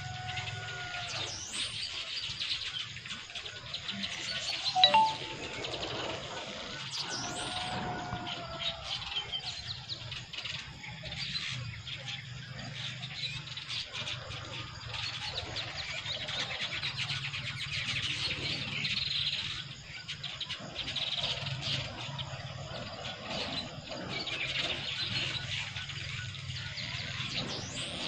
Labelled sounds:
Village Weaver (Ploceus cucullatus)
- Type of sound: song